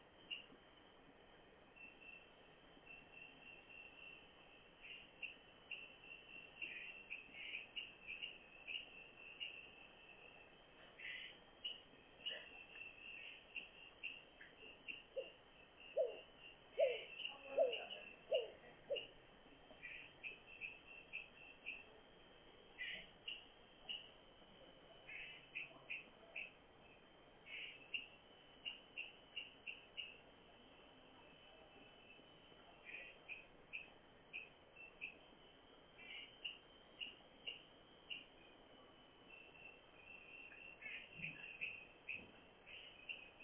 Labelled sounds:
Mottled Owl (Strix virgata)
- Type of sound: song